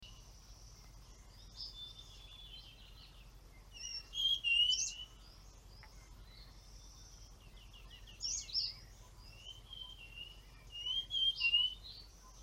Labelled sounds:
Rusty-fronted Barwing (Actinodura egertoni)
- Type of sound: call
- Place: Loleygaon, West Bengal, India
- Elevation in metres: 1700
- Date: 2018-04-15 08:45